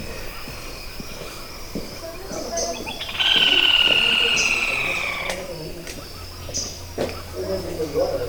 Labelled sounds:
Ruddy Crake (Laterallus ruber)
- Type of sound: song
- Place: Campamento La Jungla, Catemaco, Veracruz, Mexico
- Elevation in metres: 360
- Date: 2021-01-10 07:00